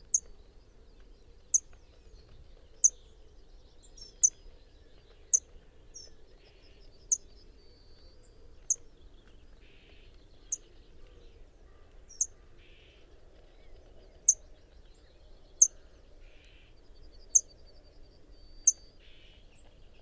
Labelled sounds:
Yellowhammer (Emberiza citrinella)
- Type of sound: call